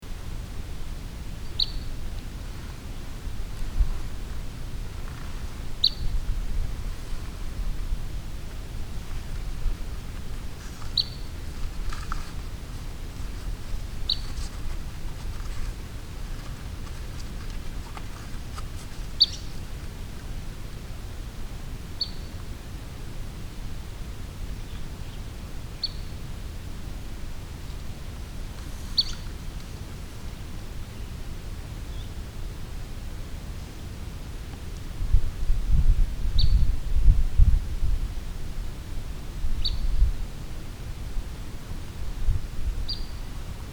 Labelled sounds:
Rufous Flycatcher (Myiarchus semirufus)
- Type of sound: call
- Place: Bosque de Pómac, north of Chiclayo, Lambayeque, Peru
- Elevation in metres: 200
- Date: 2008-08-01 7:30